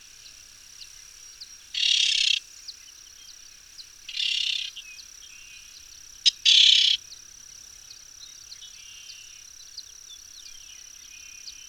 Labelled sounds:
Aztec Rail (Rallus tenuirostris)
- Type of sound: song